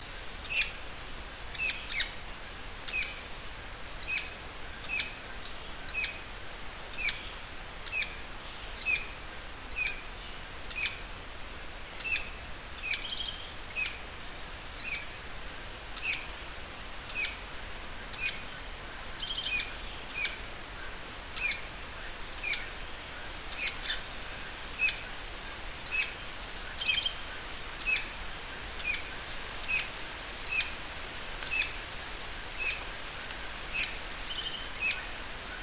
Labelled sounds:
Smoky-brown Woodpecker (Leuconotopicus fumigatus)
- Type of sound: call
- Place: Bonampak, Chiapas, Mexico
- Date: 2003-04-09 10:30
- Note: ID certainty 100%. (Archiv. tape 163 side A track 38 seq. A)